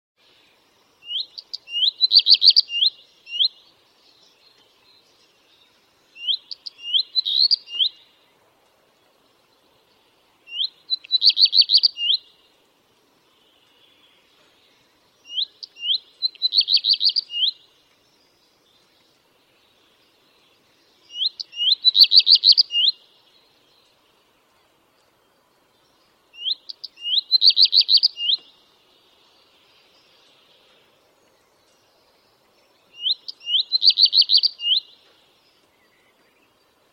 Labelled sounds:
Black Redstart (Phoenicurus ochruros)
- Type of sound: song
- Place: Västra Tunhem, Trollhättan Västergötland, Sweden
- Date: 2012-06-08 04:34
- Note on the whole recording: Hybrid Common Redstart X Black Redstart. Same as XC 103395